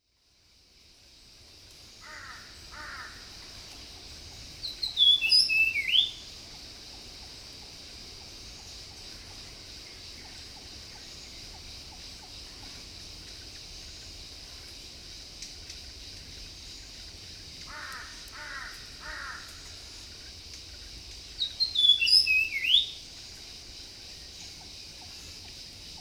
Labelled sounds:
Mountain Fulvetta (Alcippe peracensis)
- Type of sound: song
- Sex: male
- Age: adult
- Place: Telekom Loop, Fraser's Hill, Pahang, Malaysia
- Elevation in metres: 1300
- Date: 2023-08-21 09:30